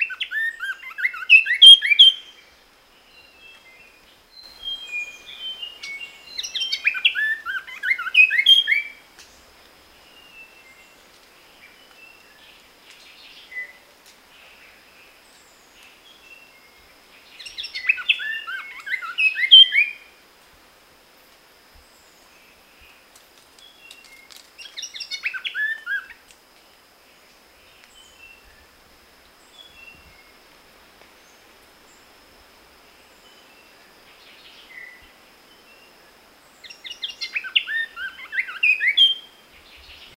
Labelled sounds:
African Hill Babbler (Sylvia abyssinica)
- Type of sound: song